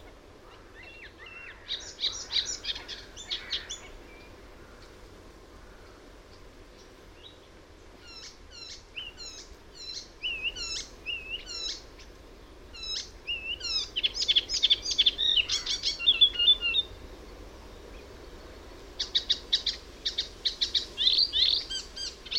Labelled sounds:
Icterine Warbler (Hippolais icterina)
- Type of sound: song